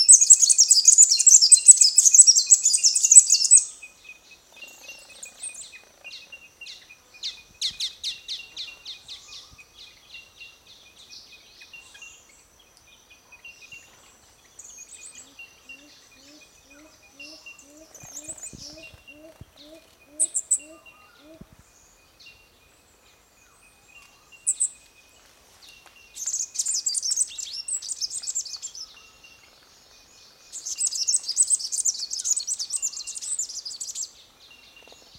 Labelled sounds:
Newton's Sunbird (Anabathmis newtonii)
- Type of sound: song